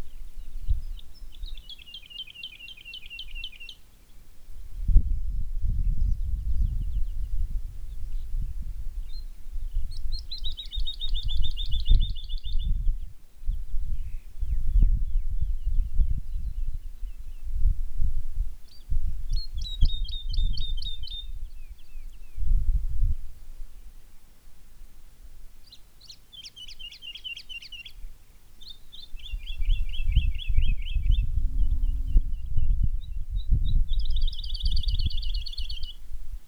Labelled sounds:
Woodlark (Lullula arborea)
- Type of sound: song